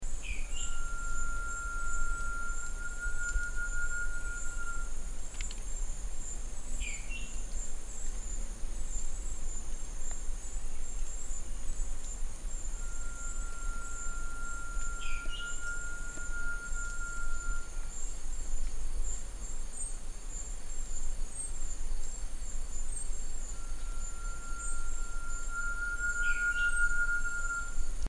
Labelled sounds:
Brazilian Tinamou (Crypturellus strigulosus)
- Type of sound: song
- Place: Fazenda Fartura, Santana do Araguaia, Pará, Brazil
- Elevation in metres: 190
- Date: 2022-05-26 17:56